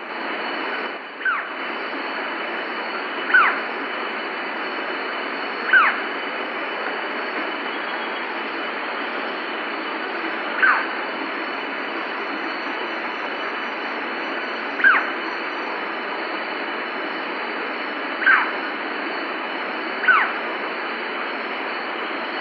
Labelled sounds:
Blyth's Frogmouth (Batrachostomus affinis)
- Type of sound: call